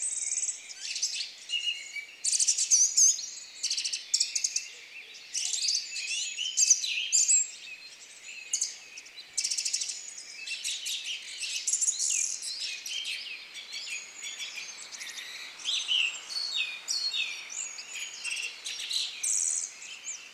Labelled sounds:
Song Thrush (Turdus philomelos)
- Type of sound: song